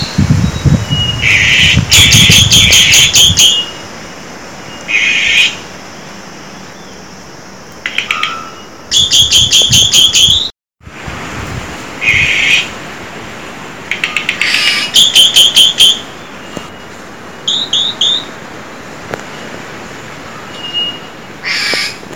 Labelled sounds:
Azure-hooded Jay (Cyanolyca cucullata)
- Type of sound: alarm call, call
- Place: San Ramón, Provincia de Alajuela, Costa Rica
- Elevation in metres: 1100
- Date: 2017-04-08 08:00